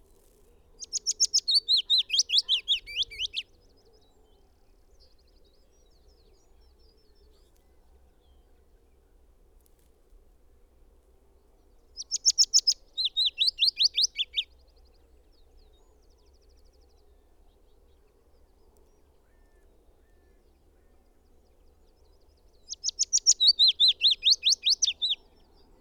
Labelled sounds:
Willow Warbler (Phylloscopus trochilus)
- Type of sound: song